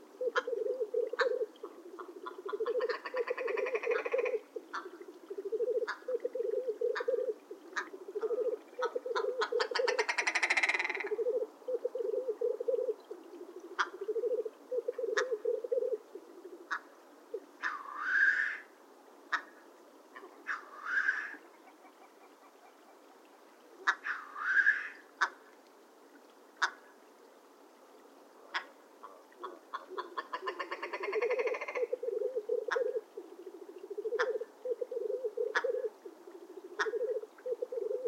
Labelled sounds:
Black Grouse (Lyrurus tetrix)